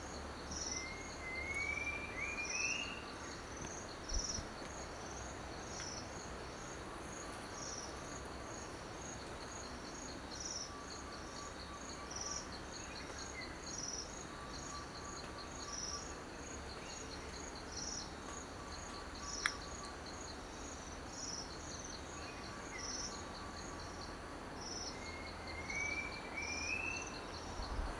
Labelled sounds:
Fraser's Rufous Thrush (Stizorhina fraseri)
- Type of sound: song
- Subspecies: vulpina
- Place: Semuliki Forest NP, Uganda
- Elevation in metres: 700
- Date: 2023-07-04 10:30